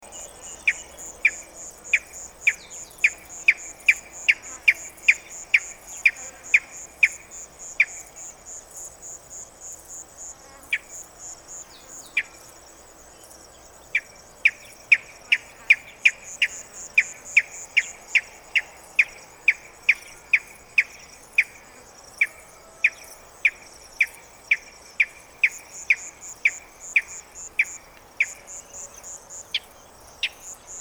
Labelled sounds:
African Crake (Crecopsis egregia)
- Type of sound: call
- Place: Kamfinsa Area, Copperbelt Province, Zambia
- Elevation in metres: 1200
- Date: 2024-02-03 17:00
- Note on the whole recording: Very responsive to PB; sex = ?; has been calling similarly (not the 'double' one as Chappuis and Gibon recordings) over several days, mostly morning and evening but other moments during day as well. Not heard at night